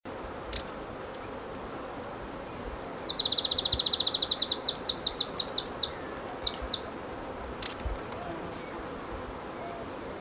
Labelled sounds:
Piura Chat-Tyrant (Ochthoeca piurae)
- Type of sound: song
- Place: Bosque Cachil, Peru
- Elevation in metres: 2500
- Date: 2010-07-19 07:58
- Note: natural vocalizations, semi-humid scrub